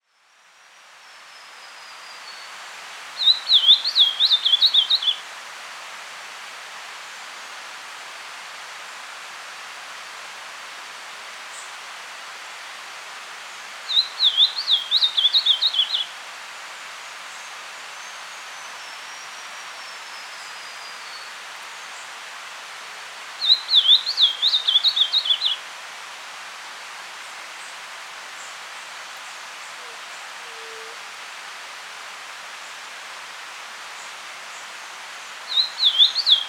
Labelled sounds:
Ultramarine Grosbeak (Cyanoloxia brissonii)
- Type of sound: song
- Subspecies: sterea
- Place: Oberá, Oberá Department, Misiones Province, Argentina
- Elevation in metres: 260
- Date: 2023-07-22 08:30